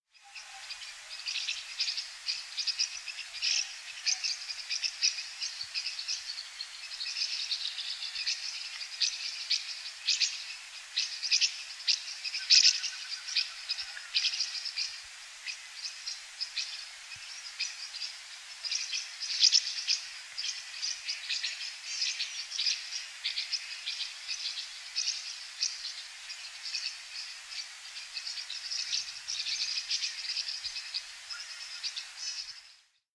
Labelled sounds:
Pacific Parrotlet (Forpus coelestis)
- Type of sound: call
- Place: El Limon, Lambayeque, Peru
- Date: 2007-12-25 08:45
- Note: ID certainty 100%. (Archiv. tape 521 side A track 135 seq. A)